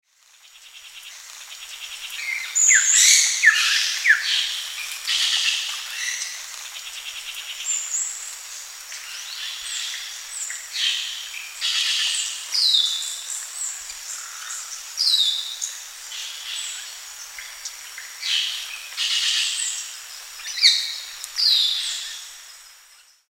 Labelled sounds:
Hair-crested Drongo (Dicrurus hottentottus)
- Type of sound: call
- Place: Sulawesi, Indonesia
- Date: 2006-10-10